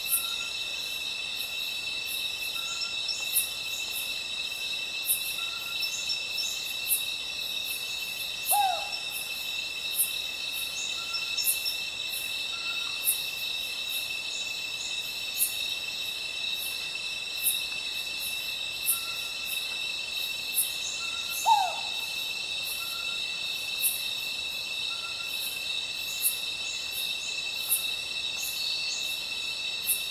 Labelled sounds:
Sunda Scops Owl (Otus lempiji)
- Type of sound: song